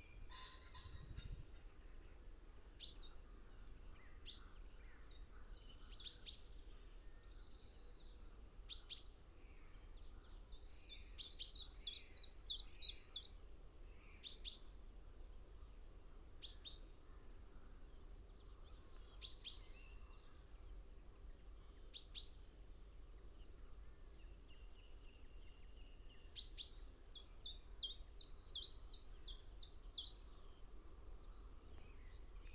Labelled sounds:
Common Chiffchaff (Phylloscopus collybita)
- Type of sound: song